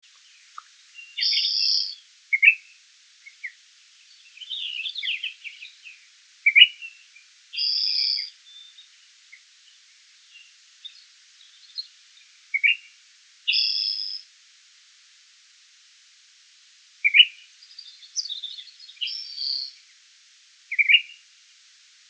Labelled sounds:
Ash-throated Flycatcher (Myiarchus cinerascens)
- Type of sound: call
- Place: Geneva, Jefferson County, Oregon, United States
- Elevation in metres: 850
- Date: 2018-06-09 10:29